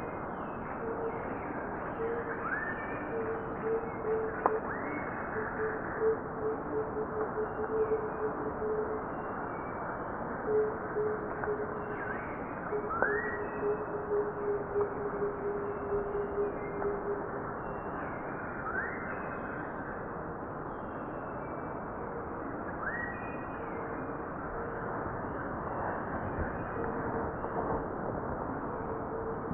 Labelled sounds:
Tambourine Dove (Turtur tympanistria)
- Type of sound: song